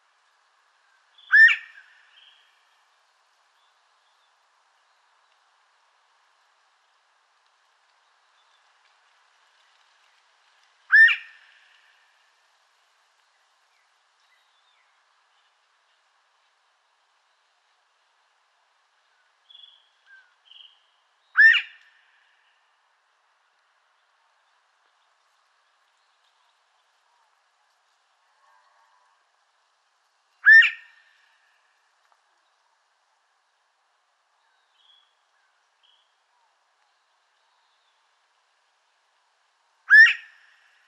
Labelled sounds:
Elegant Quail (Callipepla douglasii)
- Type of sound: song